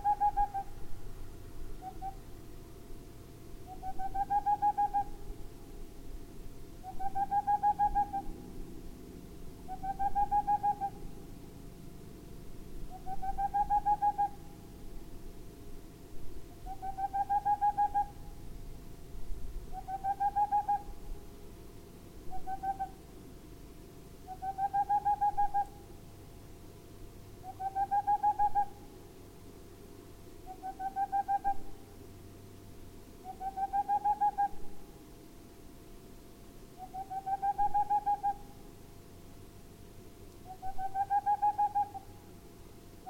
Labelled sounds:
Boreal Owl (Aegolius funereus)
- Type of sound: song